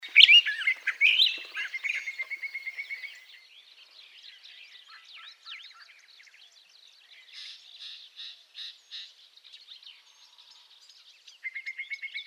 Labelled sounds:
Curve-billed Thrasher (Toxostoma curvirostre)
- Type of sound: song
- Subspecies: celsum
- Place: Silver Creek, Perilla Mountains, Cochise County, Arizona, United States
- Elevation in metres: 1300
- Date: 2015-07-19 05:36
- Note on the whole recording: second of three recordings of this individual (or pair); subspecies ID based on calls in other recordings